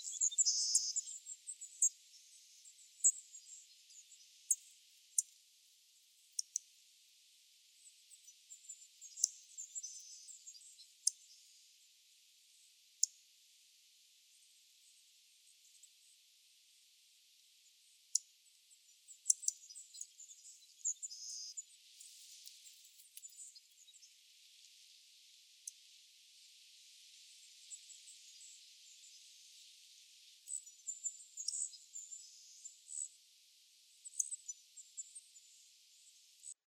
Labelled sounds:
Savannah Sparrow (Passerculus sandwichensis)